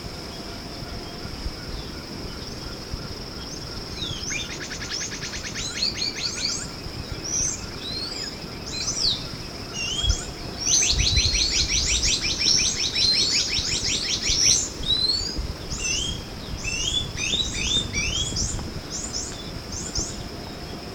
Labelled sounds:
Hooded Mountain Tanager (Buthraupis montana)
- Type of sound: loudsong